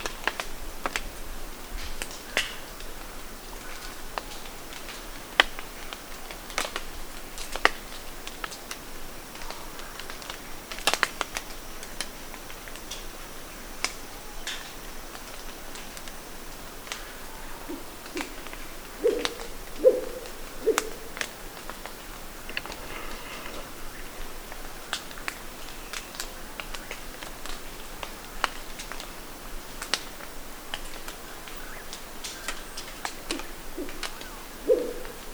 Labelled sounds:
Mottled Owl (Strix virgata)
- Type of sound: song